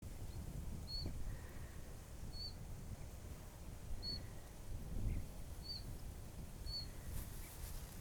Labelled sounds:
Common Chiffchaff (Phylloscopus collybita)
- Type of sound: call
- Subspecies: tristis
- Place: Novocheboksarsk, gorod Novocheboksarsk, Chuvashia, Russian Federation
- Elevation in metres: 50
- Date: 2013-09-22 09:30